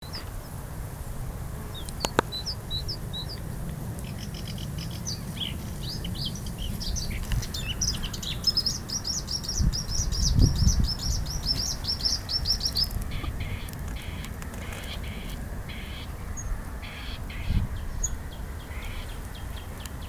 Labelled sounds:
Bluethroat (Luscinia svecica)
- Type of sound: song
- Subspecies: volgae
- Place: Novocheboksarsk, gorod Novocheboksarsk, Chuvashia, Russian Federation
- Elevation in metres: 80
- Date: 2014-04-20 11:30